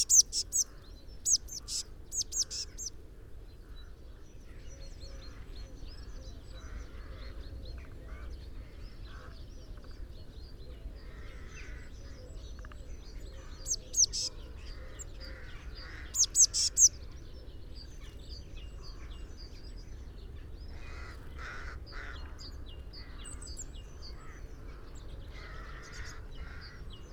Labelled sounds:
Eurasian Blue Tit (Cyanistes caeruleus)
- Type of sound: call
- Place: Ryedale District (near Helperthorpe), North Yorkshire, England, United Kingdom
- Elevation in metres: 80
- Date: 2018-02-01 07:42